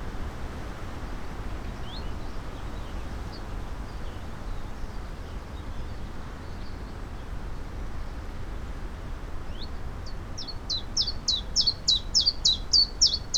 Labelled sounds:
Common Chiffchaff (Phylloscopus collybita)